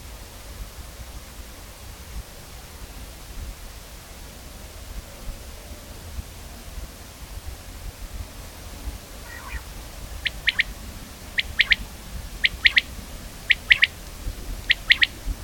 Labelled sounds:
Common Quail (Coturnix coturnix)